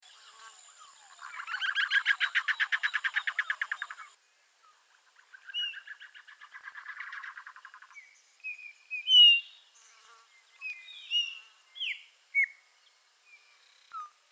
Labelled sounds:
Chotoy Spinetail (Schoeniophylax phryganophilus)
- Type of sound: call
- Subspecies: phryganophilus
- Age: adult
- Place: Lomas de Arena, Santa Cruz, Bolivia
- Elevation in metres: 400
- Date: 2021-11-26 06:40
- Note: interval shortened at 0:05